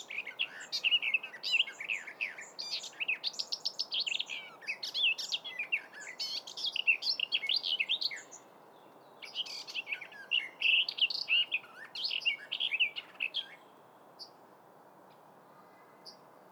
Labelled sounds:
Garden Warbler (Sylvia borin)
- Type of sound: song